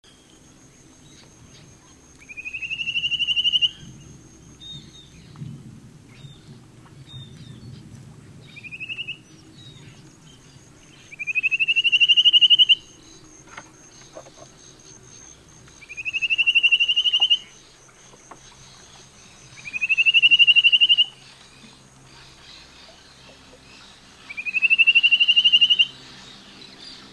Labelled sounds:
Grey-capped Warbler (Eminia lepida)
- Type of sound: song
- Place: Mabamba Swamp, Uganda
- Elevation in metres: 1135
- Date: 2015-09-09 14:04